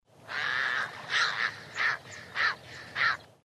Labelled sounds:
Little Blue Heron (Egretta caerulea)
- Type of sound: call
- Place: Los Guatuzos, Nicaragua
- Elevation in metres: 0
- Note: Filtered below 500Hz for wind noise